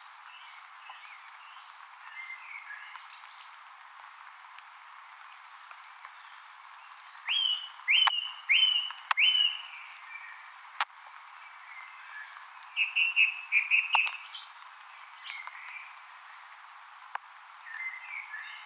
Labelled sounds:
Song Thrush (Turdus philomelos)
- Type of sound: song